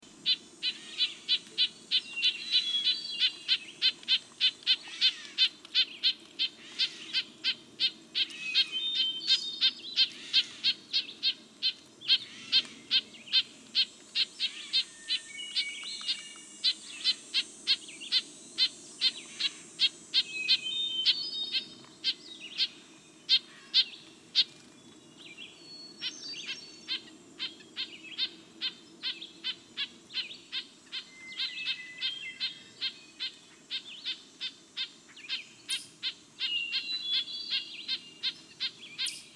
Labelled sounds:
Red-breasted Nuthatch (Sitta canadensis)
- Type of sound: call
- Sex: male
- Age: adult
- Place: Wilton, Hillsborough County, New Hampshire, United States
- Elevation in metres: 220
- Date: 2020-08-08 10:30